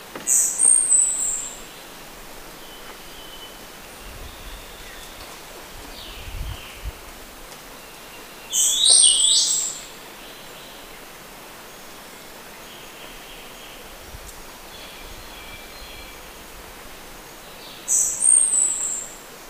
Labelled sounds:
Yellow-shouldered Grassquit (Loxipasser anoxanthus)
- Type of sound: song
- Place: Ecclesdown, Portland, Jamaica
- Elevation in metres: 220
- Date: 2010-04-11 10:04